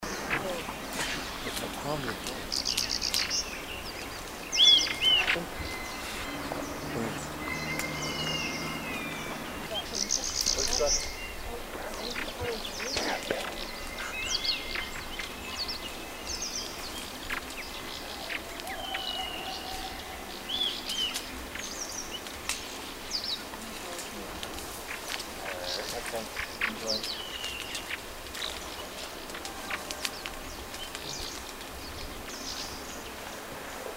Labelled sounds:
Brown Parrotbill (Cholornis unicolor)
- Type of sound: call, song
- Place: Lamperi Royal Botanical Park, Bhutan
- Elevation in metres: 2800
- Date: 2012-11-06 11:30
- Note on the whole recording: Several birds moving through thick bamboo